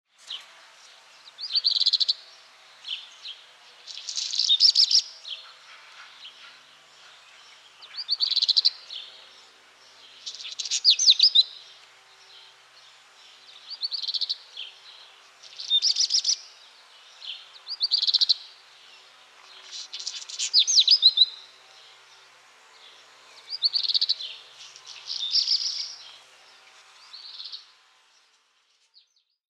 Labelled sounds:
Black Redstart (Phoenicurus ochruros)
- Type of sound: song
- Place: Fürstenfeldbruck (near Hattenhofen), Oberbayern, Bayern, Germany
- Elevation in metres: 550
- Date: 2021-06-28 12:00